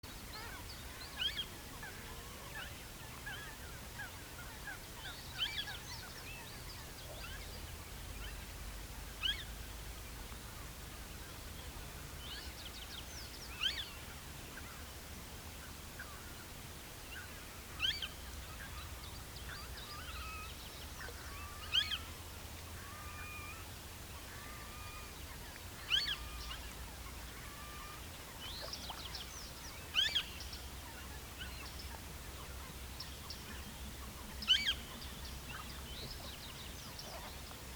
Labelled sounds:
Western Marsh Harrier (Circus aeruginosus)
- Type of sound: call
- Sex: male
- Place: Priyutnoye, Priyutnenskiy rayon, Respublika Kalmykiya, Russian Federation
- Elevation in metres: 20
- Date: 2017-04-14 06:00